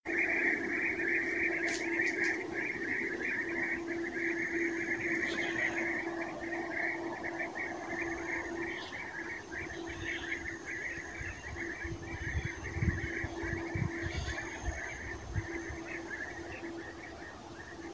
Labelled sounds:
European Bee-eater (Merops apiaster)
- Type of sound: flight call
- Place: Gundinci, Općina Gundinci, Brodsko-posavska županija, Croatia
- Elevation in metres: 80
- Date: 2021-07-23 07:00